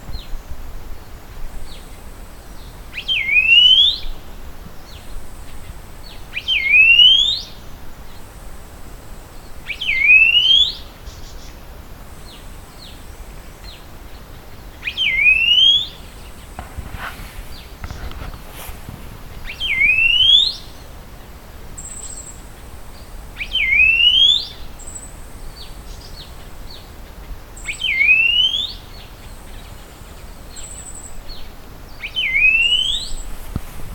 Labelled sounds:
Blue-winged Laughingthrush (Trochalopteron squamatum)
- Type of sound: song
- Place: Baihualing, Gaoligong Shan, Yunnan, China
- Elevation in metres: 1700
- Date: 2017-11-29 12:30